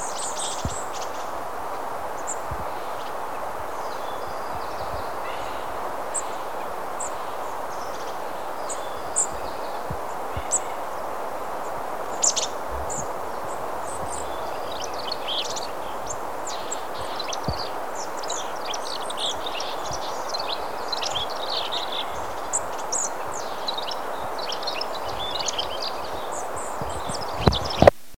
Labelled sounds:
Mexican Chickadee (Poecile sclateri)
- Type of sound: call